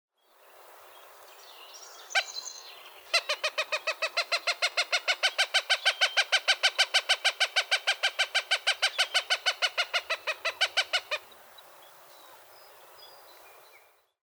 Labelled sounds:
Cooper's Hawk (Accipiter cooperii)
- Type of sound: call
- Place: Hollenbeck Canyon Trail, Jamul, San Diego County, California, United States
- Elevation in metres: 240
- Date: 2012-03-21 11:41